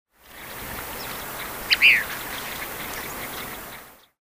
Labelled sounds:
Cassin's Kingbird (Tyrannus vociferans)
- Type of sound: call
- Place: Henderson Bird Viewing Preserve, Henderson, Nevada, United States
- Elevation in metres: 500
- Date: 2018-01-16 11:27